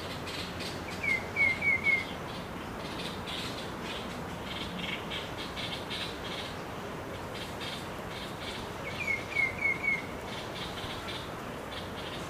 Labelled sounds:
Rufous-capped Babbler (Cyanoderma ruficeps)
- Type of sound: song